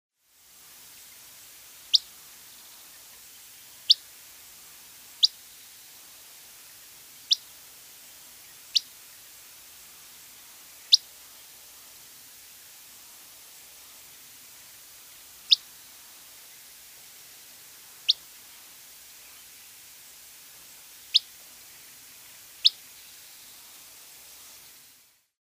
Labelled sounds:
American Grey Flycatcher (Empidonax wrightii)
- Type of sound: call
- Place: Mono Lake, south end, California, United States
- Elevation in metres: 2000
- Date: 2022-05-28 05:42